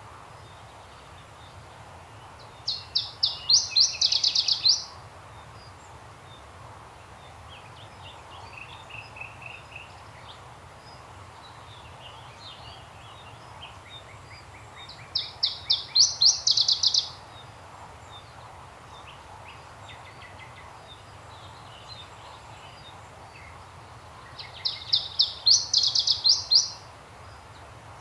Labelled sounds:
Iberian Chiffchaff (Phylloscopus ibericus)
- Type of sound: song